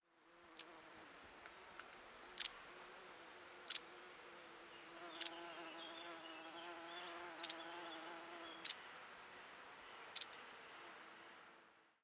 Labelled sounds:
Long-tailed Tit (Aegithalos caudatus)
- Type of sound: call
- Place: A Paradanta (near Covelo), Pontevedra, Galicia, Spain
- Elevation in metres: 420
- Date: 2017-07-03 10:30